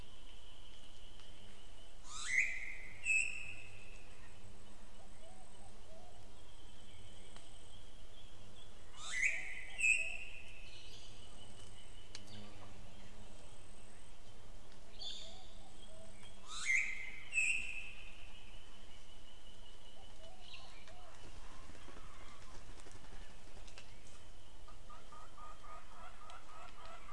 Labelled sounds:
Pied Butcherbird (Cracticus nigrogularis)
- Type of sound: call
- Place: K08, Kakadu, West Arnhem Shire, Northern Territory, Australia
- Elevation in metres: 40
- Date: 2018-05-03 06:50
- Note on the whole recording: Possibly song, mostly single notes